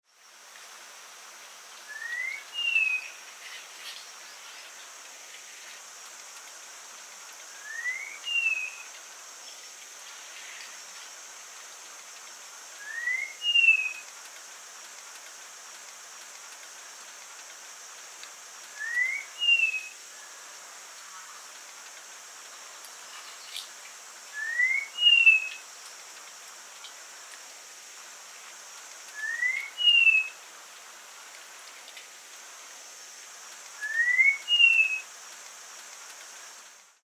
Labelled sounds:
Fire-crested Alethe (Alethe castanea)
- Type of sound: song
- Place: Kirimia, Semuliki National Park, Bundibugyo, Western Region, Uganda
- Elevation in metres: 700
- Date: 2015-03-09 14:26
- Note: Habitat: primary evergreen forest